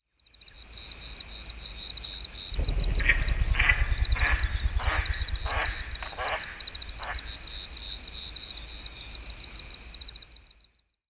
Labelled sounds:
Pacific Black Duck (Anas superciliosa)
- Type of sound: flight call
- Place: Twelve Mile Lagoon, Lakefield National Park, Queensland, Australia
- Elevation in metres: 50
- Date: 2018-09-04 04:30